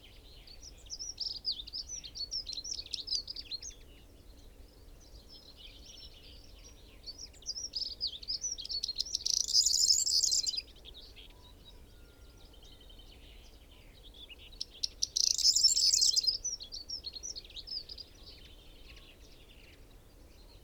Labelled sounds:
Corn Bunting (Emberiza calandra)
- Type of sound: song
- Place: Ryedale District (near Helperthorpe), North Yorkshire, England, United Kingdom
- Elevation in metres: 80
- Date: 2018-05-01 05:07
- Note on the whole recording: Corn bunting song ... not filtered ... binaural dummy head ... background noise